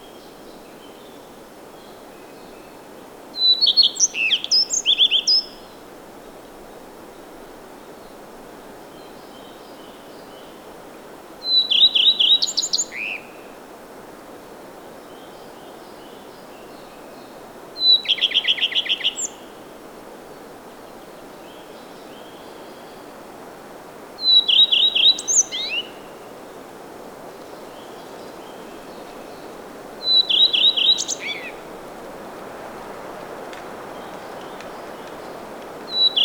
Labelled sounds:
Common Redstart (Phoenicurus phoenicurus)
- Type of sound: song